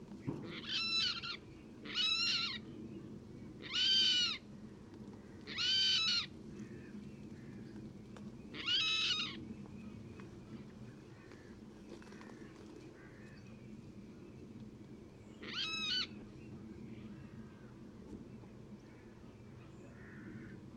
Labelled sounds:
Water Rail (Rallus aquaticus)
- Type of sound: call
- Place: Sainte-Marie-du-Mont, Manche, Normandie, France
- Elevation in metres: 0
- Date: 2020-01-04 13:30